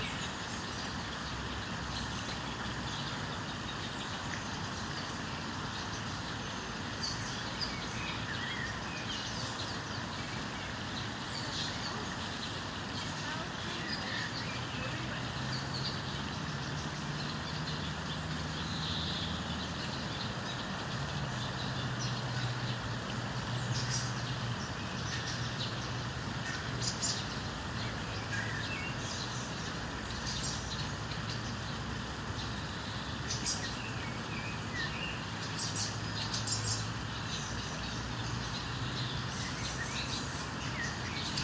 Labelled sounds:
Eurasian Reed Warbler (Acrocephalus scirpaceus)
- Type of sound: song